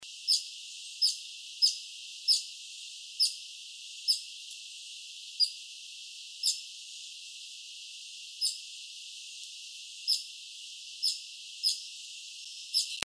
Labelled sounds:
Dusky-tailed Antbird (Drymophila malura)
- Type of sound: alarm call
- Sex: female
- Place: Congonhas, Minas Gerais State, Brazil
- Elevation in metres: 1
- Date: 2010-03-19 08:08
- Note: Female call